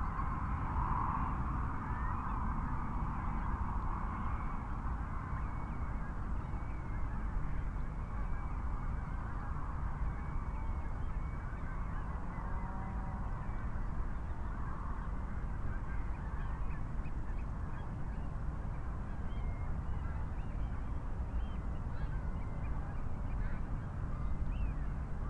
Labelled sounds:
Pink-footed Goose (Anser brachyrhynchus)